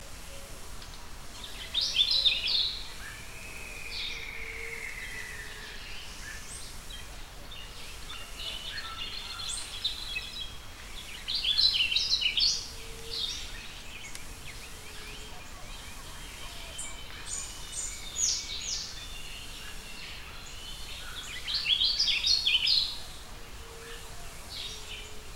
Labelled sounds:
Warbling Vireo (Vireo gilvus)
- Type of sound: song
- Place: Cerro de San Juan, Nayarit, Mexico
- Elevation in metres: 1000
- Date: 2002-04-06 10:00
- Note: ID certainty 90%. (Archiv. tape 147 side B track 7 seq. A)